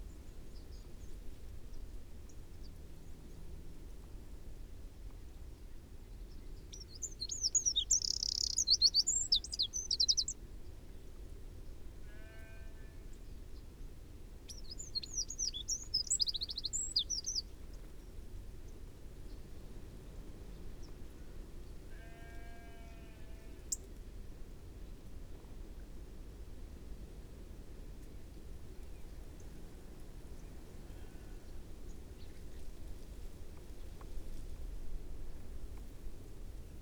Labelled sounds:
Eurasian Wren (Troglodytes troglodytes)
- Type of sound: song